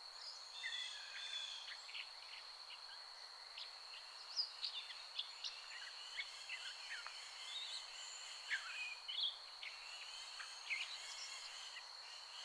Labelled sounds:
Grey Catbird (Dumetella carolinensis)
- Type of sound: subsong